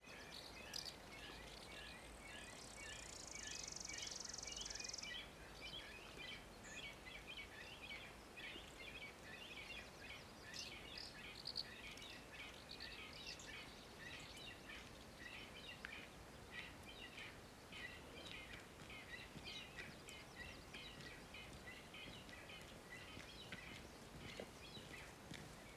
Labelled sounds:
Verreaux's Monal-Partridge (Tetraophasis obscurus)
- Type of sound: song
- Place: Balang Shan, Wolong, Sichuan, China
- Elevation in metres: 3600
- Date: 2022-06-15 7:01